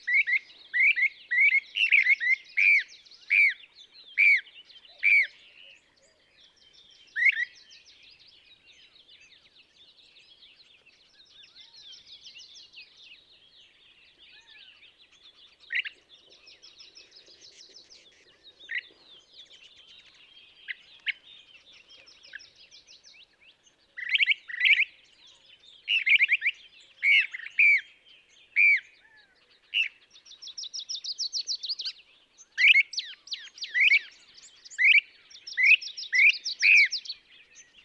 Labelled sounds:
Brown-crested Flycatcher (Myiarchus tyrannulus)
- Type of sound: call